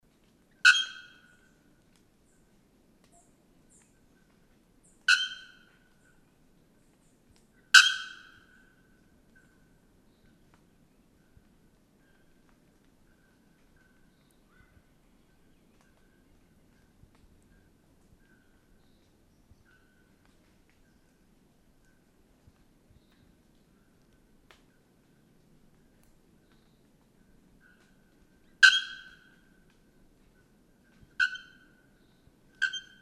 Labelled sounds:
Bare-throated Bellbird (Procnias nudicollis)
- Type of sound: call
- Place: Reserva Volta Velha, Itapoá, SC, Brazil
- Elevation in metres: 5
- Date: 2008-08-08 08:19
- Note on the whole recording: Some insanely loud calls from 2 birds. I had to put the record level down to almost nothing to get them. The loudest were from a juv. male perched right overhead. The slightly softer calls from an unseen male not far away. Others can also be heard faintly in the background